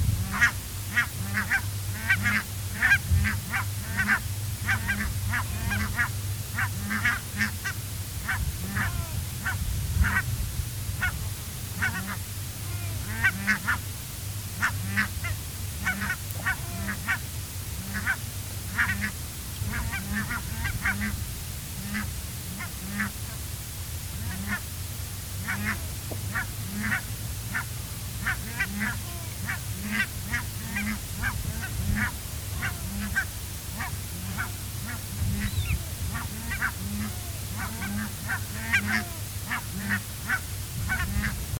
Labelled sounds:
Barnacle Goose (Branta leucopsis)
- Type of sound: call